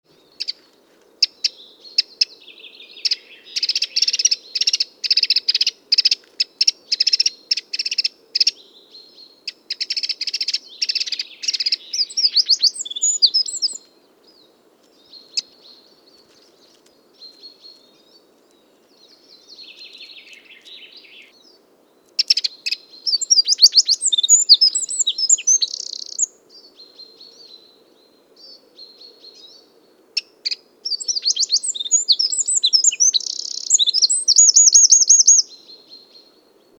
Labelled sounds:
Eurasian Wren (Troglodytes troglodytes)
- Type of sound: alarm call, song
- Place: Tivedens National Park, Västergötland, Sweden
- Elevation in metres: 170
- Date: 2012-04-01 07:11